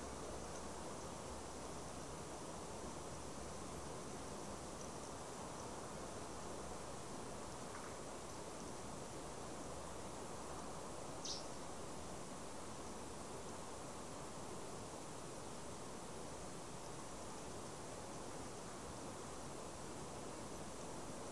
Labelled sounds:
Cetti's Warbler (Cettia cetti)
- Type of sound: song